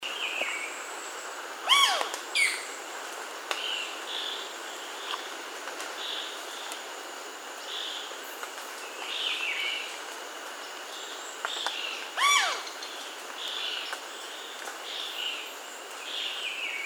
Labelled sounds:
Guianan Cock-of-the-rock (Rupicola rupicola)
- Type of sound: call
- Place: Voltzberg, Raleighvallen National Park, Suriname
- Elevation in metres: 170
- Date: 2011-03-09 10:50
- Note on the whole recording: Probably response to playback from one of several males, probably one about 2m up that was also snapping bill and bowing. At lek site